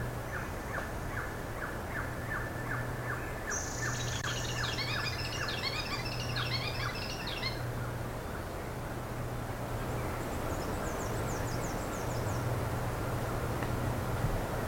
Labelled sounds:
Andean Guan (Penelope montagnii)
- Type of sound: call
- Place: SFF Iguaque, Chiquiza, Boyacá, Colombia
- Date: 2002-07-28